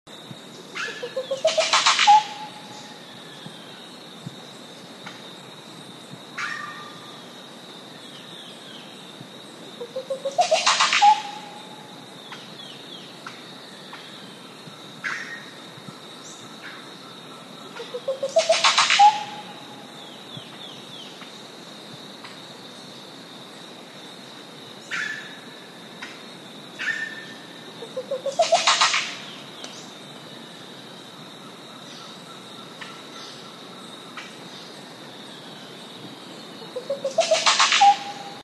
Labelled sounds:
Dusky-green Oropendola (Psarocolius atrovirens)
- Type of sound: call, song
- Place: Río Macuñucú, Amboró NP, Santa Cruz 400 -, Bolivia
- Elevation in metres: 500
- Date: 1996-09-29 6:26